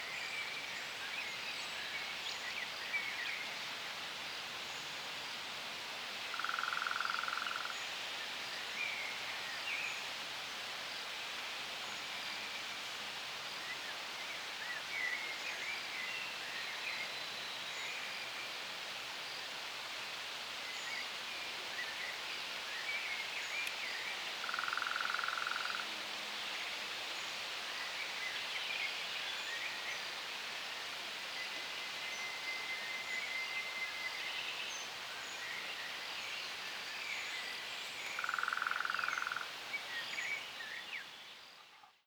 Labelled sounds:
Lesser Spotted Woodpecker (Dryobates minor)
- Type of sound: drumming